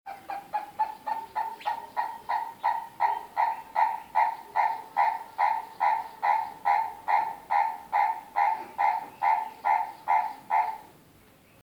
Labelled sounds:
Purple-crested Turaco (Gallirex porphyreolophus)
- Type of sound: call
- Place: Mbombela (near Nelspruit), Ehlanzeni, Mpumalanga, South Africa
- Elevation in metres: 750
- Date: 2013-09-14 16:30
- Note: Purple-crested Loerie